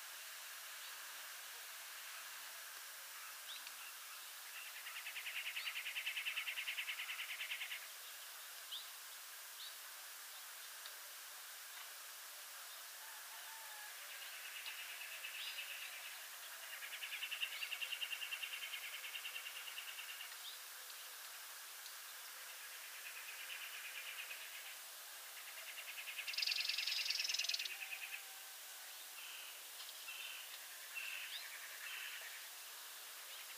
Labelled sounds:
Cactus Wren (Campylorhynchus brunneicapillus)
- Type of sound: song